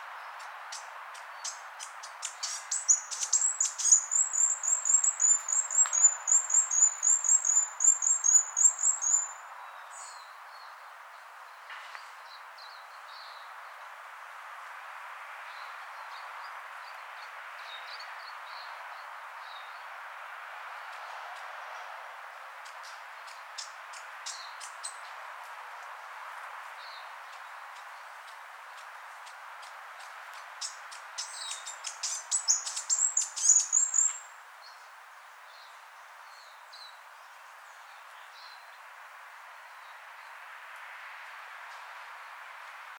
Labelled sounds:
New Zealand Fantail (Rhipidura fuliginosa)